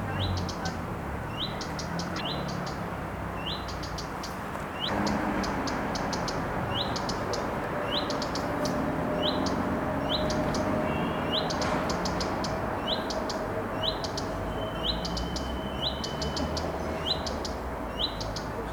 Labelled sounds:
Common Redstart (Phoenicurus phoenicurus)
- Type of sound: alarm call